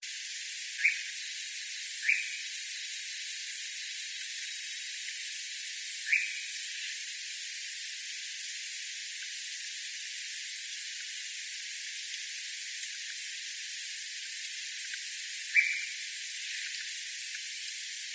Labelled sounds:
European Nightjar (Caprimulgus europaeus)
- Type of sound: call
- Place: Hinx, Landes forest, Aquitaine, France
- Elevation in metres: 50
- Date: 2014-07-15 22:30